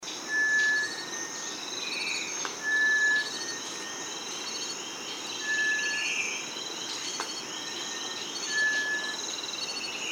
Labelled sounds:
Cinereous Tinamou (Crypturellus cinereus)
- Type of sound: song
- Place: Parque Nacional da Amazônia, Brazil
- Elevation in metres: 90
- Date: 2000-09-04 06:04
- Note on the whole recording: terra firme forest - at bridge over igarapé